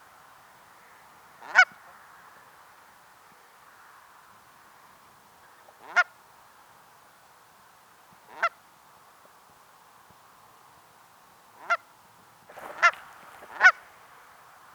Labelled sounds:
Barnacle Goose (Branta leucopsis)
- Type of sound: alarm call, call
- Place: Eastern Region, Iceland
- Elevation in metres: 10
- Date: 2018-08-09 19:00